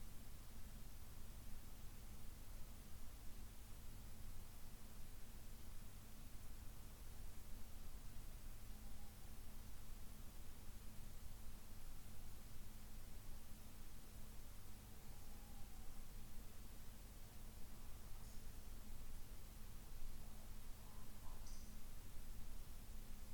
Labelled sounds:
Eurasian Woodcock (Scolopax rusticola)
- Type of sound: dawn song, flight call
- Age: adult
- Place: Kinnaird Castle, near Brechin, United Kingdom
- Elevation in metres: 20
- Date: 2020-05-07 04:00